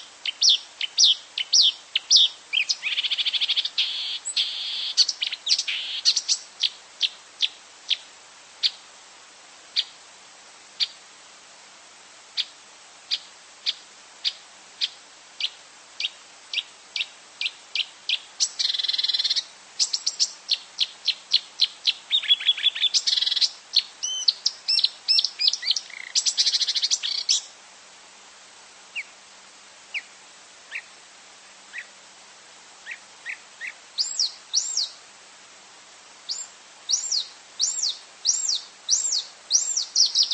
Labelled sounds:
Marsh Warbler (Acrocephalus palustris)
- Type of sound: song